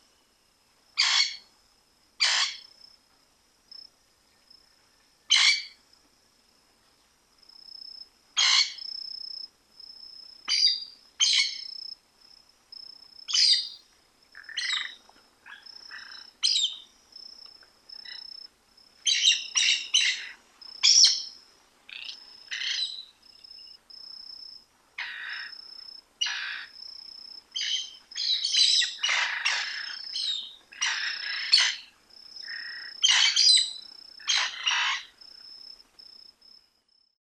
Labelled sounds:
Chestnut-eared Aracari (Pteroglossus castanotis)
- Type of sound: call